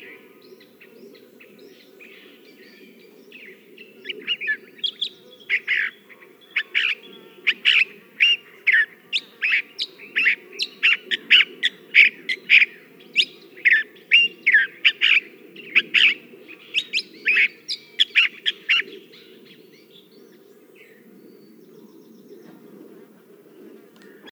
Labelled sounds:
California Thrasher (Toxostoma redivivum)
- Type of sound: song